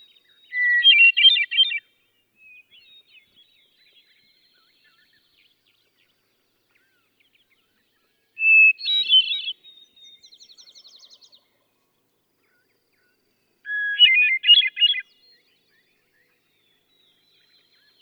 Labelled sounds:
Hermit Thrush (Catharus guttatus)
- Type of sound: song